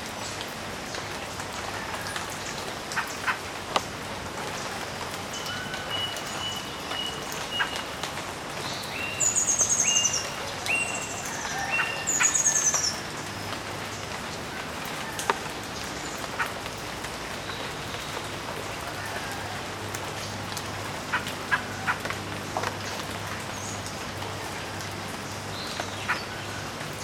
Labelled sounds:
Chestnut-headed Oropendola (Psarocolius wagleri)
- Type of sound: call